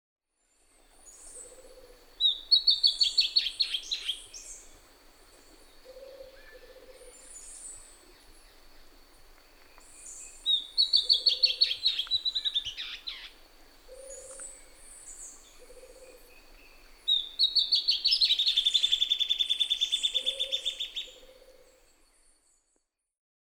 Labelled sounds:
Bertoni's Antbird (Drymophila rubricollis)
- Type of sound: song
- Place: Monteiro Lobato, São Paulo, Brazil
- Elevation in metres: 1400
- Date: 2012-07-30 13:30